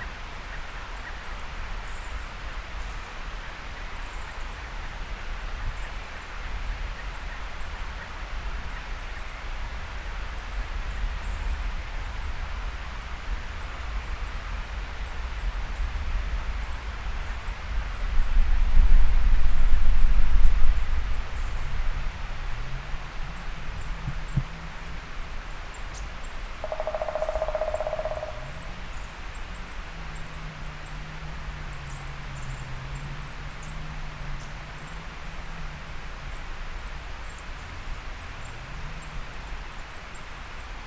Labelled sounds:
Pileated Woodpecker (Dryocopus pileatus)